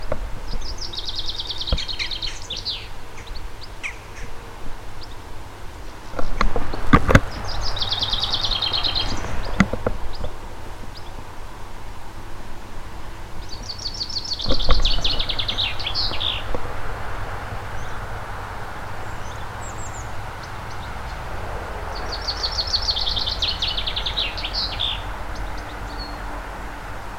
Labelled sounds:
Common Chaffinch (Fringilla coelebs)
- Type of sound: song
- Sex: male
- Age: adult
- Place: Great Britain (near Water End), Hertfordshire, England, United Kingdom
- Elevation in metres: 100
- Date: 2021-03-04 08:37